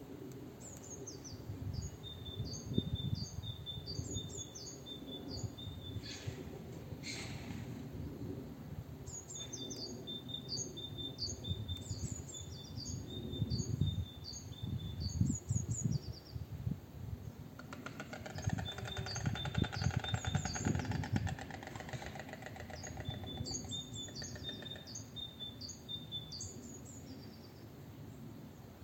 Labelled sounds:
Great Tit (Parus major)
- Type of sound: song